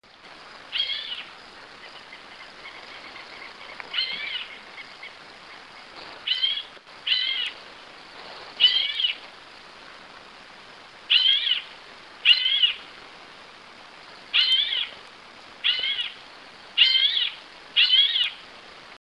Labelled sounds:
Golden-winged Cacique (Cacicus chrysopterus)
- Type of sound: call
- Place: APA Capivari Monos, São Paulo, SP, Brazil
- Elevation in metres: 800
- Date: 2009-04-20 06:40